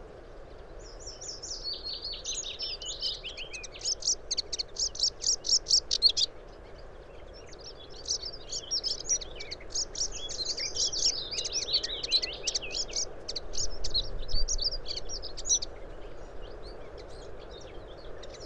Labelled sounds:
Sedge Warbler (Acrocephalus schoenobaenus)
- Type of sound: song